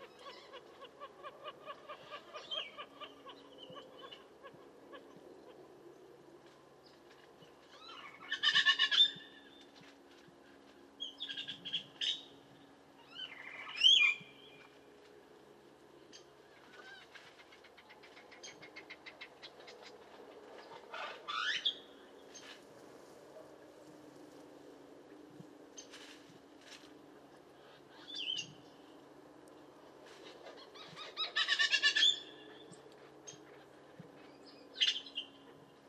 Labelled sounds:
Great-tailed Grackle (Quiscalus mexicanus)